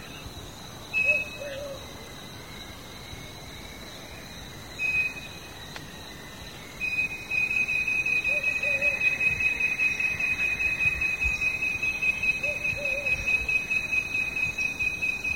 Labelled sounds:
Southern Nightingale-Wren (Microcerculus marginatus)
- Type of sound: Two songs